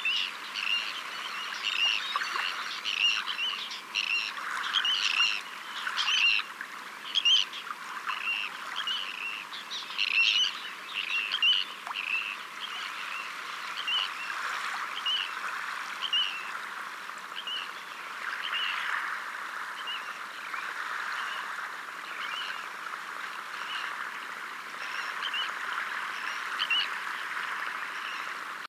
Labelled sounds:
Sandwich Tern (Thalasseus sandvicensis)
- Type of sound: flight call